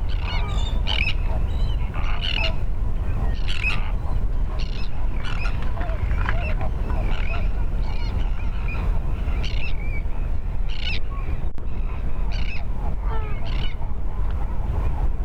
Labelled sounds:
Sandwich Tern (Thalasseus sandvicensis)